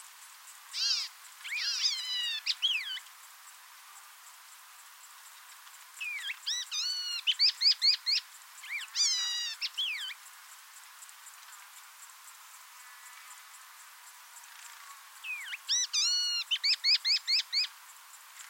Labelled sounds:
Tropical Gnatcatcher (Polioptila plumbea)
- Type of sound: song
- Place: Provincia de Sánchez Carrión, La Libertad, Peru
- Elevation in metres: 3100
- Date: 2015-06-16 10:00